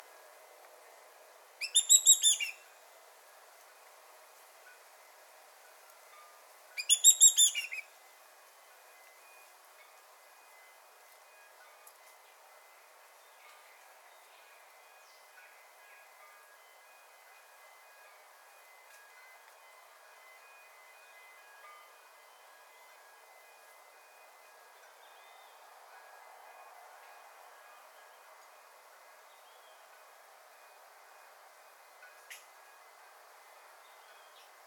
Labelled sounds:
Rufous Crab Hawk (Buteogallus aequinoctialis)
- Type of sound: call
- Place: Marina de Degrad de Cannes, Remire-Montjoly, Cayenne, French Guiana
- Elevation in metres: 4
- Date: 2013-01-15 13:46
- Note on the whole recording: Distance to mic. 15m (first two calls). Two initial phrases from perch in mangrove 5m above ground, then flies to 8m off ground on top of lamppost 30m away, and calls again twice more. Probably same bird as XC122866. Filtered for wind and port noise. Open area of riverbank at edge of mangrove forest